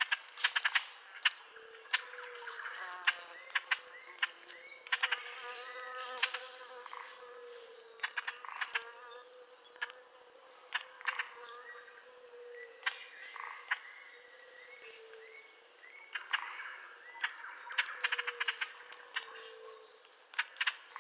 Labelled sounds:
Velvet-fronted Grackle (Lampropsar tanagrinus)